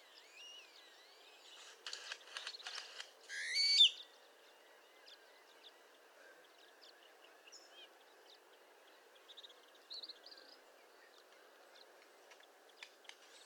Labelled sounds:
Great-tailed Grackle (Quiscalus mexicanus)
- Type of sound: song